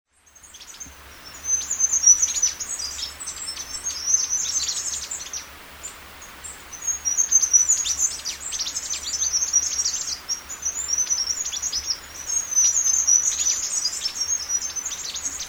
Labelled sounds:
Bluish Flowerpiercer (Diglossa caerulescens)
- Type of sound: Song
- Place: Bogota, Quebrada la Vieja, Colombia
- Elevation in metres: 2900
- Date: 2002-12-12 08:00
- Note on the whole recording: Group of 4-5 individuals singing